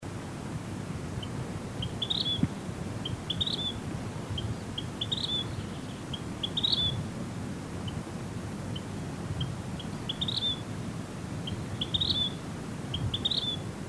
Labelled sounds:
Vermilion Flycatcher (Pyrocephalus obscurus)
- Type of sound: dawn song
- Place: Peru Lima: Lomas de Lachay, Peru
- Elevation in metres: 400
- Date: 1987-05-15